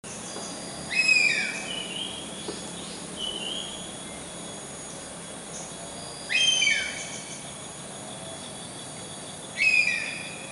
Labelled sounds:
Crested Honey Buzzard (Pernis ptilorhynchus)
- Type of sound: flight call
- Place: Goa Kiskendo, Kabupaten Kulon Progo, Daerah Istimewa Yogyakarta, Indonesia
- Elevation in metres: 700
- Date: 2017-08-12 09:00